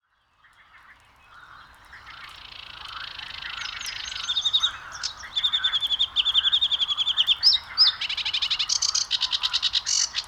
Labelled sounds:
Sedge Warbler (Acrocephalus schoenobaenus)
- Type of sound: song
- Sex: male
- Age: adult
- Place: Gemeinde Asten (near Enns), Linz-Land District, Upper Austria, Austria
- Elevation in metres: 240
- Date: 2022-05-15 08:00
- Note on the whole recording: Dodotronic Hi-Sound Stereo XLR + Zoom H6 filtered for noise (-30 dB below 500 Hz)